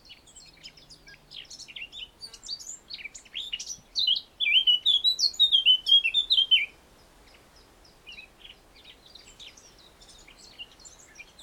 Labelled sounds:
Eurasian Blackcap (Sylvia atricapilla)
- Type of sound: song